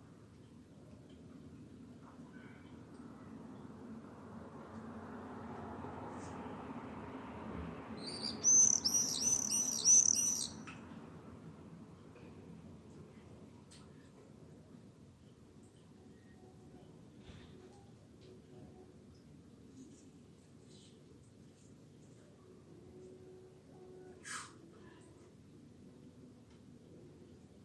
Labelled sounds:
Common Swift (Apus apus)
- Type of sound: duet